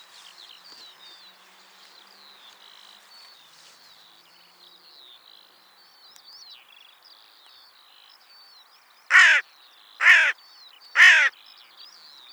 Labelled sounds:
Hooded Crow (Corvus cornix)
- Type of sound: call